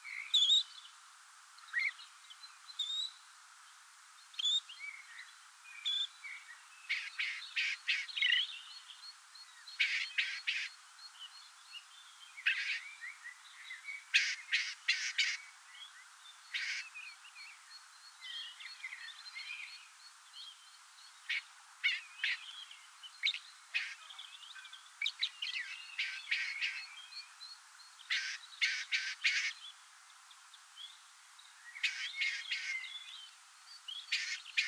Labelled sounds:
Great Grey Shrike (Lanius excubitor)